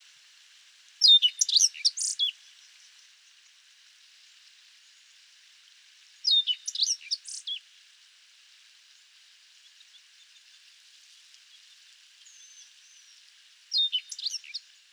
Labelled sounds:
Orange-billed Nightingale-Thrush (Catharus aurantiirostris)
- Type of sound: song
- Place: San Pablo Etla, San Pablo Etla, Oaxaca, Mexico
- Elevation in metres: 1700
- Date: 2021-06-18 07:30